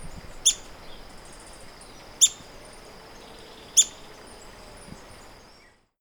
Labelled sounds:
Montane Foliage-gleaner (Anabacerthia striaticollis)
- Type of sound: call
- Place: Ukuku Rural Lodge, Juntas, Ibague, Tolima, Colombia @ (4.5585, -75.3275), Colombia
- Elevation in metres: 1900
- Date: 2020-02-17 17:00